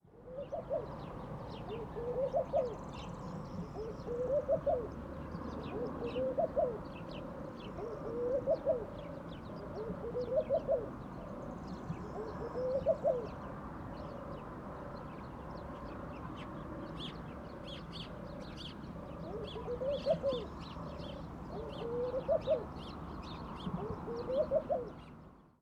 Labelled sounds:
Laughing Dove (Spilopelia senegalensis)
- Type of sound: song
- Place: Maxorata (near La Oliva), Las Palmas, Canarias, Spain
- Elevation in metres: 220
- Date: 2016-04-19 08:00